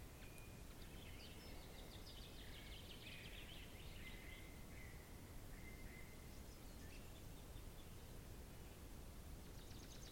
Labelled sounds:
Common Chaffinch (Fringilla coelebs)
- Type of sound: song